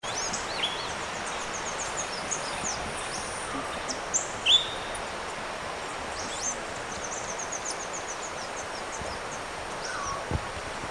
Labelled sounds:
Orange-throated Tanager (Wetmorethraupis sterrhopteron)
- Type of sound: song
- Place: Rio Nangaritza, Ecuador
- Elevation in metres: 919
- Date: 2009-03-23 08:00